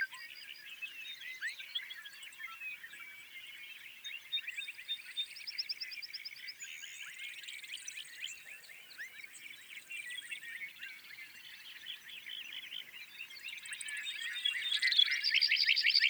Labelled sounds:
Lark Bunting (Calamospiza melanocorys)